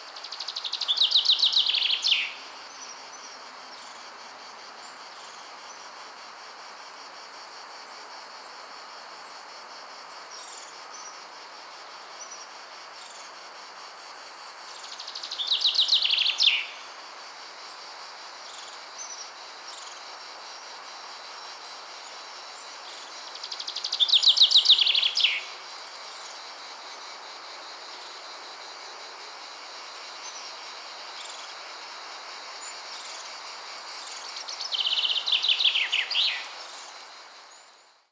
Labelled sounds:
Common Chaffinch (Fringilla coelebs)
- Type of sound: song